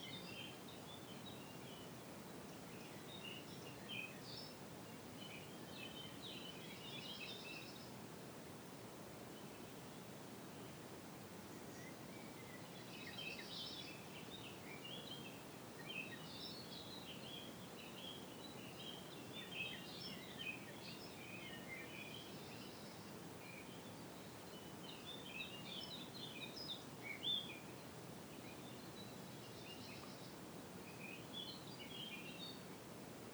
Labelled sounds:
Eurasian Blackcap (Sylvia atricapilla)
- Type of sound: song